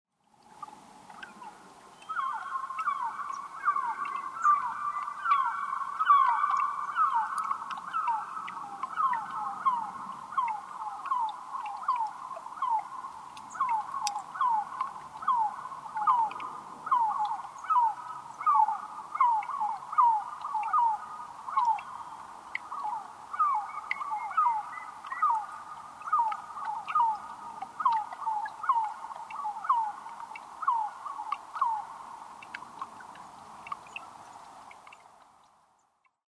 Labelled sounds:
Yellow-legged Gull (Larus michahellis)
- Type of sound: call
- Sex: female, male
- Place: Bad Tölz-Wolfratshausen (near Jachenau), Oberbayern, Bayern, Germany
- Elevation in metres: 850
- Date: 2020-02-19 06:00